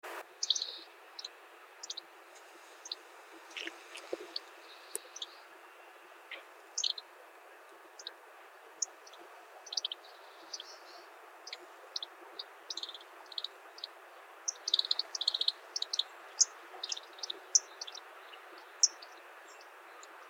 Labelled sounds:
Yellowhammer (Emberiza citrinella)
- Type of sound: call, flight call
- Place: East of AWO-Wohnheim, Haunstetten Ost - & here Augsburger Stadtwald, Germany
- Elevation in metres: 500
- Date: 2018-01-11 10:30